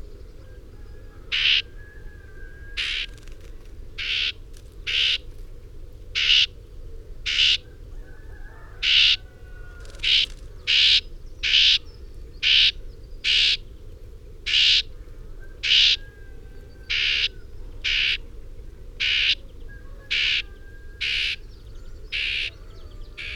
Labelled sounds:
Common Whitethroat (Curruca communis)
- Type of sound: call